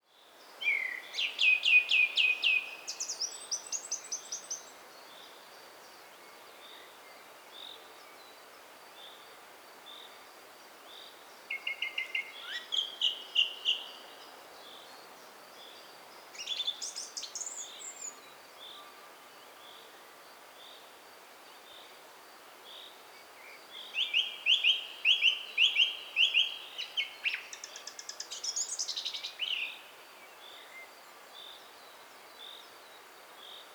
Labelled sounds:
Song Thrush (Turdus philomelos)
- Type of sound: song
- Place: Noalhac, Lozère, Languedoc-Roussillon Midi-Pyrénées, France
- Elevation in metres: 1200
- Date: 2016-06-25 20:00